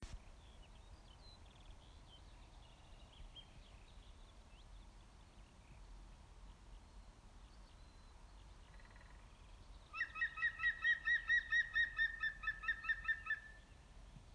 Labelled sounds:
European Green Woodpecker (Picus viridis)
- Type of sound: call, drumming
- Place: Rasbo Kyrka väg 288, Uppsala, Uppsala län, Sweden
- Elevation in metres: 30
- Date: 2021-04-11 08:00